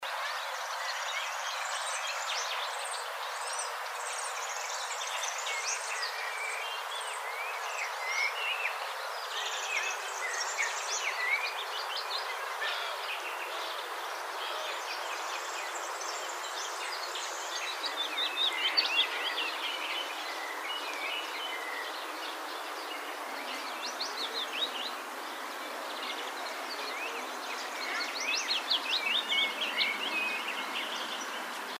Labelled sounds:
Willow Warbler (Phylloscopus trochilus)
- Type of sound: call, subsong
- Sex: male
- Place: parque del alamillo, sevilla, andalucía, Spain
- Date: 2015-04-15